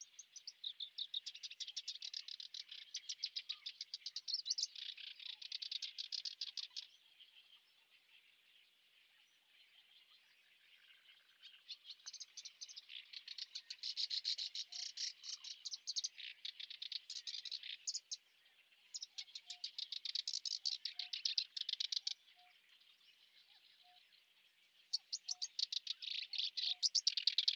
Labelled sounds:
Black-browed Reed Warbler (Acrocephalus bistrigiceps)
- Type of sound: song